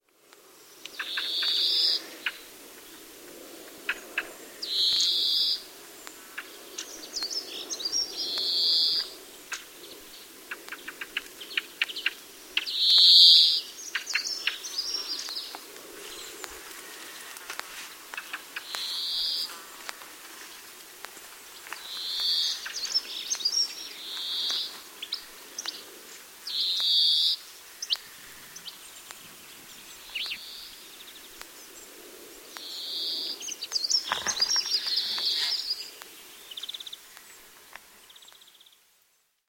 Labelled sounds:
European Greenfinch (Chloris chloris)
- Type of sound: song
- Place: Chartreuse mountains, France
- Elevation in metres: 1700
- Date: 2010-06-30 08:57
- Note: uncommon height for this species